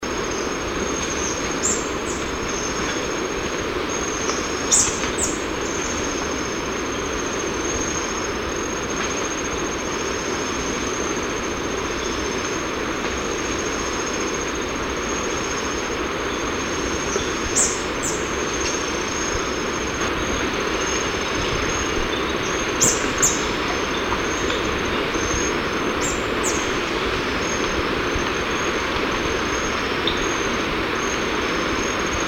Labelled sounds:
Orange-crested Flycatcher (Myiophobus phoenicomitra)
- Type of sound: call
- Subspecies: litae
- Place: Esmeraldas: 7 km WNW Lita, Ecuador
- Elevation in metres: 800
- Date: 1992-08-19